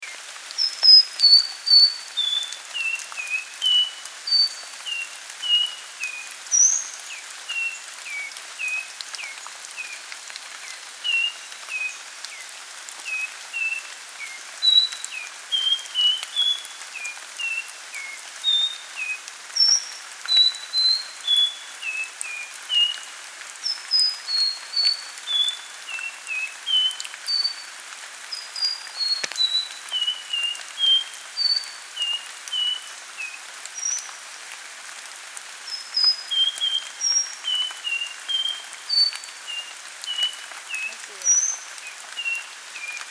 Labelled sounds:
Northern Nightingale-Wren (Microcerculus philomela)
- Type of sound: song
- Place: Parc national Volcan Arenal, La Fortuna, San Carlos, Provincia de Alajuela, Costa Rica
- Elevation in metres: 600
- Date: 2016-11-27 06:57